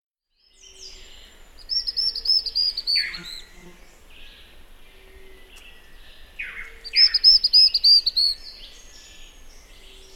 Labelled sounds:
Squamate Antbird (Myrmoderus squamosus)
- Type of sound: song
- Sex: male
- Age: adult, uncertain
- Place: Parque Natural Augusto Rushi, São José dos Campos, SP, Brazil
- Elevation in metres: 750
- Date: 2011-10-09 07:00
- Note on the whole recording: Gravado em um fragmento de floresta atlântica com 650 hec. em mata secundária em estágio avancado de desenvolvimento